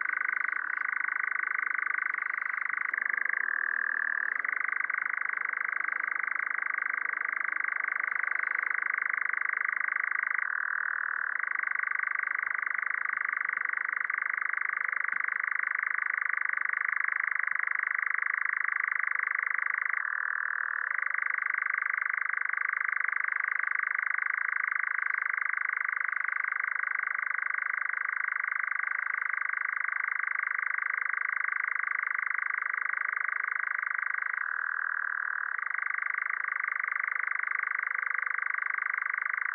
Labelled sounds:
European Nightjar (Caprimulgus europaeus)
- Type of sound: song